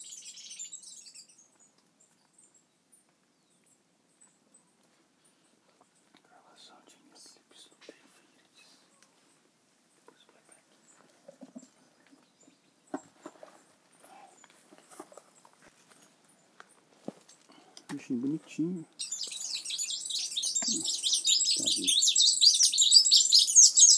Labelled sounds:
Citrine Warbler (Myiothlypis luteoviridis)